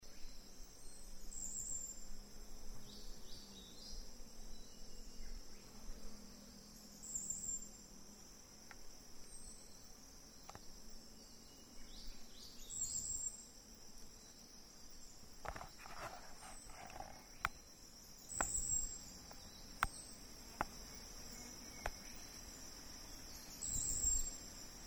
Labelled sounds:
Sulawesi Bush Warbler (Locustella castanea)
- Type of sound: call, song
- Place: Gunung Ambang, Sulawesi, Indonesia
- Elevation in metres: 1300
- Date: 2011-08-17 10:10
- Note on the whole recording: Birds on Gunung Ambang are presently of the nominate subspecies but vocal and other analysis are required to verify this